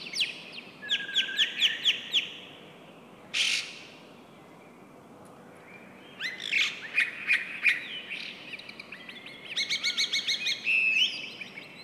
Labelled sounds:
Chinese Blackbird (Turdus mandarinus)